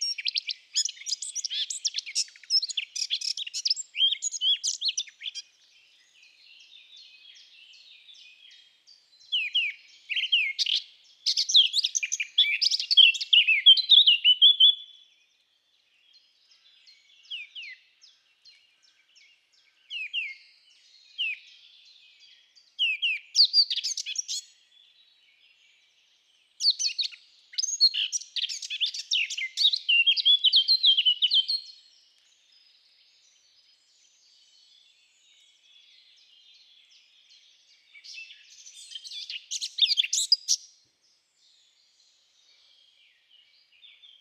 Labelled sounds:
Eurasian Blackcap (Sylvia atricapilla)